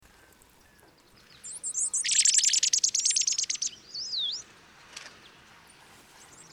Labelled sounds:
Bay-crowned Brushfinch (Atlapetes seebohmi)
- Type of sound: call
- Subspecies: simonsi
- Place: Reserva Bosque Hanne, Utuana, Loja, Ecuador
- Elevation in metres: 2400
- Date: 2013-01-25 08:30
- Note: natural vocalization; pair excitement calls from a pair of birds moving through a large, but short, bamboo patch surrounded by pastures